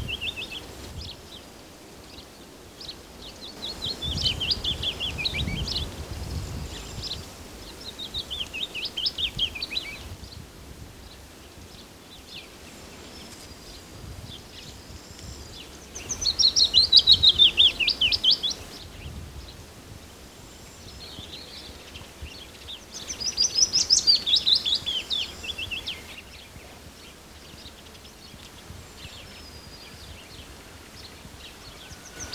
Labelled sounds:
Willow Warbler (Phylloscopus trochilus)